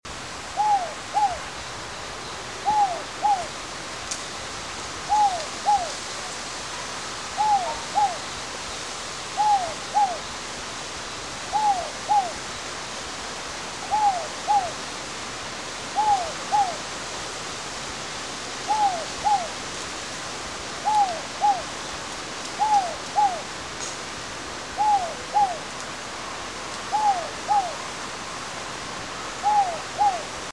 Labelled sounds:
Inca Dove (Columbina inca)
- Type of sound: song
- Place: Parque Nacional Lomas Barbudal, Guanacaste, Costa Rica
- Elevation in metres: 125
- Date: 1993-12-03